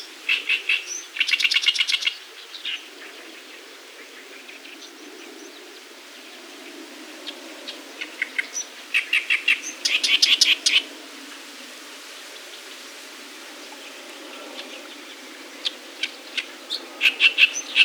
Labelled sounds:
Oriental Reed Warbler (Acrocephalus orientalis)
- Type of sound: song